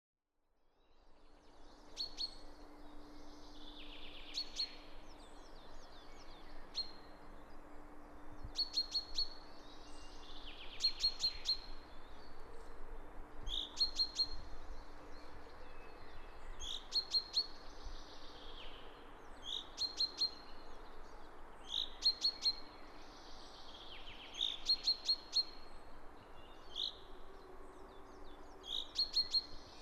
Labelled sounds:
Common Chaffinch (Fringilla coelebs)
- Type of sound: call
- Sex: male
- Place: Dojlidy Ponds, Białystok, Podlaskie Voivodeship, Poland
- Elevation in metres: 140
- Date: 2017-04-30 09:30
- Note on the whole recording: habitat: urban forest behaviour: response of a bird after playback experiment